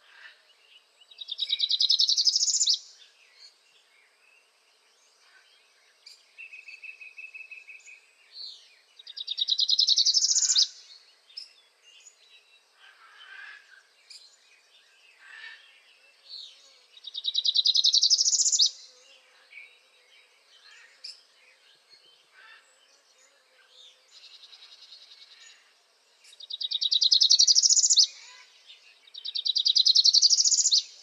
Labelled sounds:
Tropical Parula (Setophaga pitiayumi)
- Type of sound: song